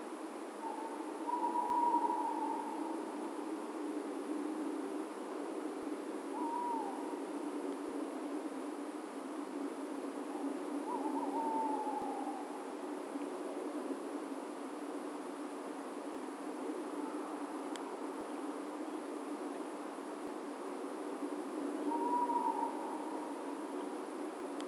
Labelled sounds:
Tawny Owl (Strix aluco)